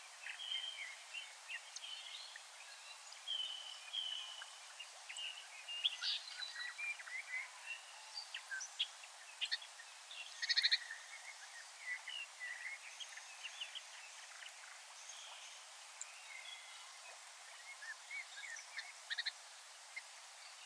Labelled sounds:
Marsh Warbler (Acrocephalus palustris)
- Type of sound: song